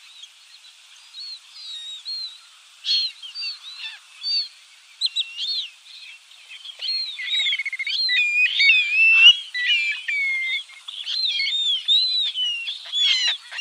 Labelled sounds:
Grey Plover (Pluvialis squatarola)